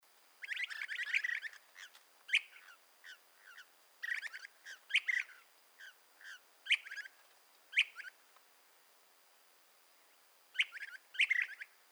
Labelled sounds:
Brown-crested Flycatcher (Myiarchus tyrannulus)
- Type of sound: call
- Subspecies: magister
- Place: Portal, Arizona, United States
- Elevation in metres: 1400
- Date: 2012-06-13 18:58
- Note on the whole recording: an interval shortened; interaction calls among three birds, seemingly "peaceful," not sure what is going on